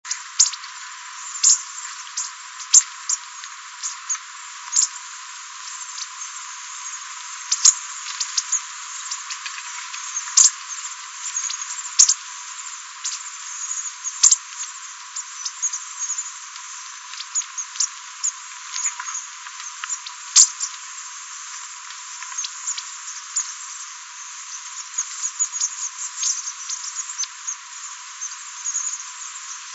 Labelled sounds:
American Bushtit (Psaltriparus minimus)
- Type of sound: call, flock calls
- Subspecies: plumbeus
- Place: California Gulch, Arizona, United States
- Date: 1992-06-25